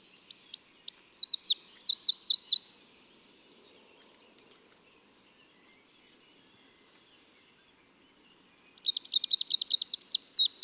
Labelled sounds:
Greenish Warbler (Phylloscopus trochiloides)
- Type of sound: song